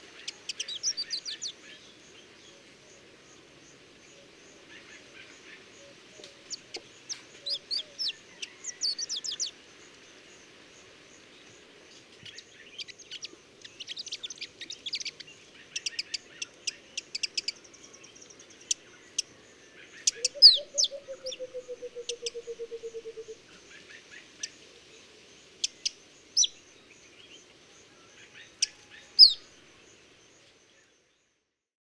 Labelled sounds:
Variable Sunbird (Cinnyris venustus)